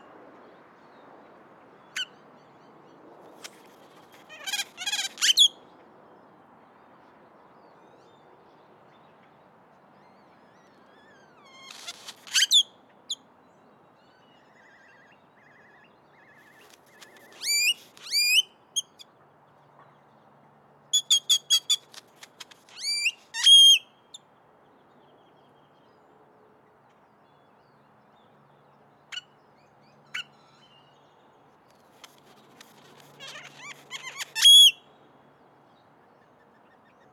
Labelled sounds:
Great-tailed Grackle (Quiscalus mexicanus)